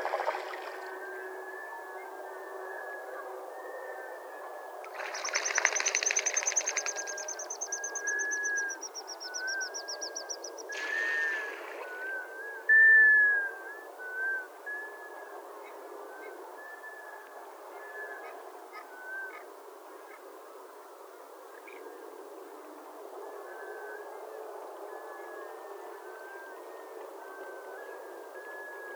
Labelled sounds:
Black Scoter (Melanitta americana)